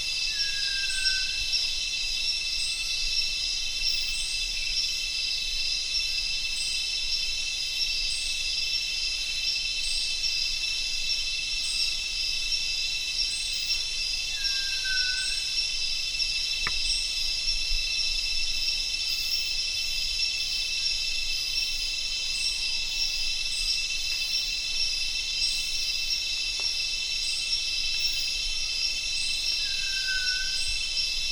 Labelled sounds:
Blyth's Frogmouth (Batrachostomus affinis)
- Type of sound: call